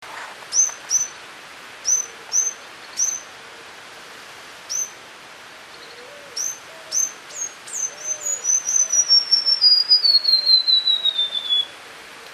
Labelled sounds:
White-rimmed Warbler (Myiothlypis leucoblephara)
- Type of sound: call, song
- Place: Araranguá, Araranguá, Santa Catarina, Brazil
- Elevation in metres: 10
- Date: 2011-08-20 10:00